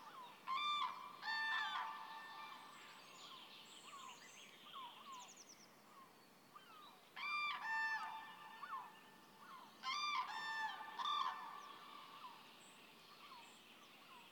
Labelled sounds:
Common Crane (Grus grus)
- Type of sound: call